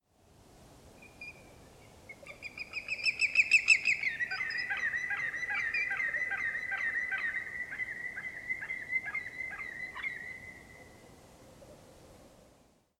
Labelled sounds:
Common Greenshank (Tringa nebularia)
- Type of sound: song
- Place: Malå Municipality, Västerbottens län, Sweden
- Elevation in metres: 380
- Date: 2020-05-29 04:30
- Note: Captured during unattanded diurnal recording